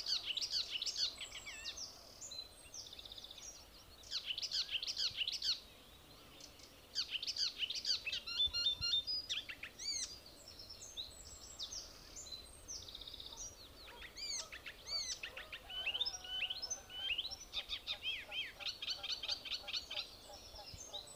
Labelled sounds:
Icterine Warbler (Hippolais icterina)
- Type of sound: song